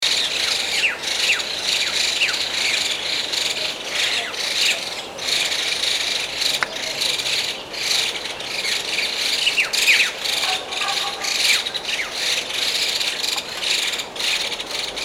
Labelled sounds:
Masked Laughingthrush (Pterorhinus perspicillatus)
- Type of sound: call
- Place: Hong Kong, North District, New Territories, China
- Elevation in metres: 5
- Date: 2013-11-09 12:04